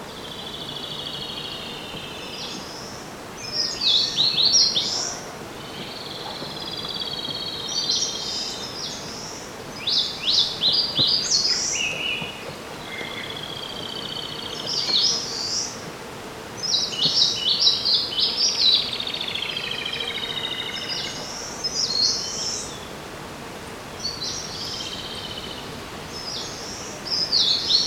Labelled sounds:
Eastern Crowned Warbler (Phylloscopus coronatus)
- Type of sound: song